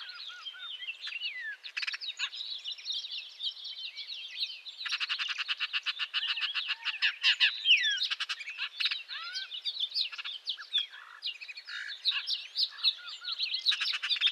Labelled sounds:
Bullock's Oriole (Icterus bullockii)